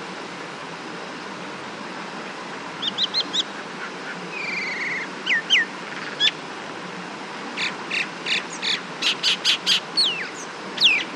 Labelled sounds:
Common Myna (Acridotheres tristis)
- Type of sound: song